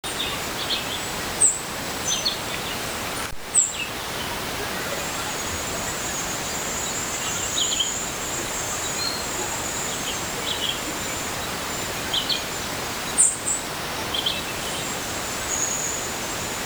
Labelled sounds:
Black-tailed Myiobius (Myiobius atricaudus)
- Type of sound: call
- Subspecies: snethlagei
- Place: São Vicente Ferrer, São Vicente Ferrer, Pernambuco, Brazil
- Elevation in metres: 500
- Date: 2016-03-26 08:00
- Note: Four sharp calls. Subspcies based on location. Seemed to be with Silvery-flanked Antwrens and Plain Antvireos